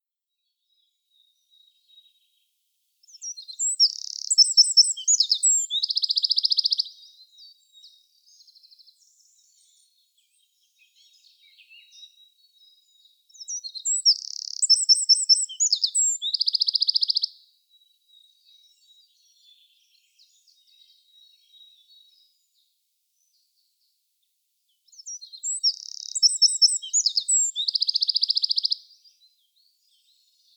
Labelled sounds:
Eurasian Wren (Troglodytes troglodytes)
- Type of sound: song
- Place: Breitenau, Bas-Rhin, Alsace, France
- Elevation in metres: 500
- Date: 2017-04-18 17:50